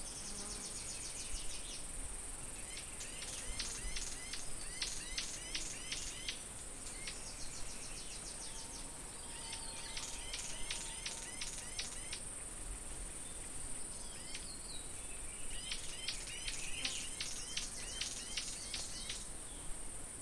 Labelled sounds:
Grey-backed Camaroptera (Camaroptera brevicaudata)